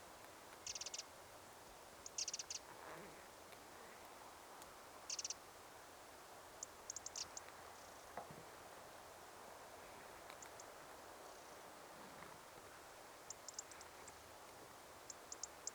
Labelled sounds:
Eurasian Wren (Troglodytes troglodytes)
- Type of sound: alarm call
- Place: Armorique Natural Regional Park (near Ouessant), Finistère, Bretagne, France
- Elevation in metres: 30
- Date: 2018-10-30 09:00